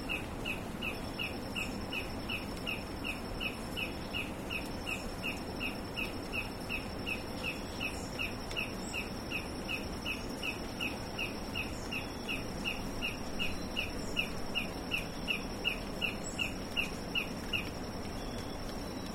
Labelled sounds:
Choco Tapaculo (Scytalopus chocoensis)
- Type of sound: song